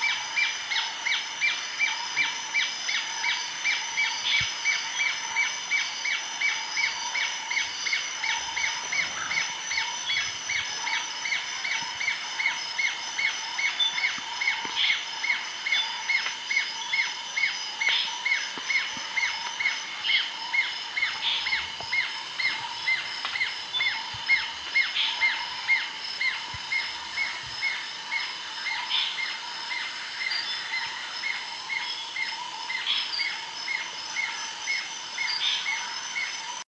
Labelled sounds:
Paradise Jacamar (Galbula dea)
- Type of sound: call